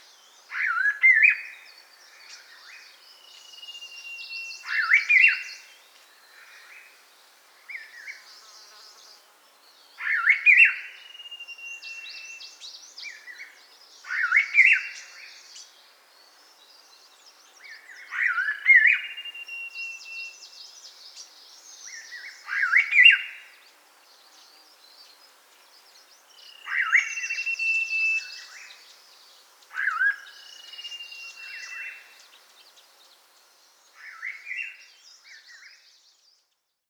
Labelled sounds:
Silver-eared Laughingthrush (Trochalopteron melanostigma)
- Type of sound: song